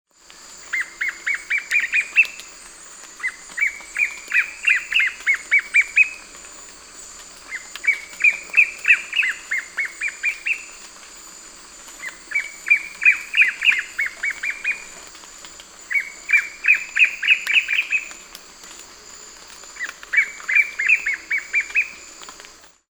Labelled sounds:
Black Antbird (Cercomacroides serva)
- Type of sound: song
- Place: Yasuní Research Station, Parque Nacional Yasuní, Orellana, Ecuador
- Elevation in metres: 280
- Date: 2011-01-11 9:20